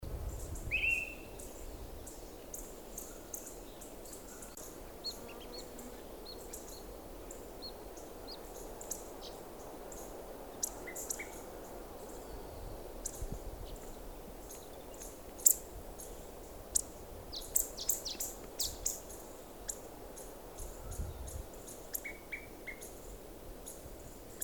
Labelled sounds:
Olive-sided Flycatcher (Contopus cooperi)
- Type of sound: call
- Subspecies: majorinus
- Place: La Corona Arriba, Sierra San Pedro Martir, Baja California, Mexico
- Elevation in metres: 2400
- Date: 2006-05-09
- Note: starts with a funny call like an abortive song phrase, then a few scattered pip calls